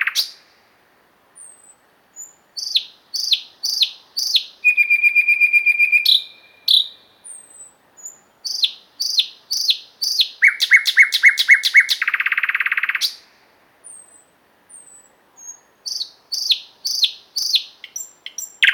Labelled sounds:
Thrush Nightingale (Luscinia luscinia)
- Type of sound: song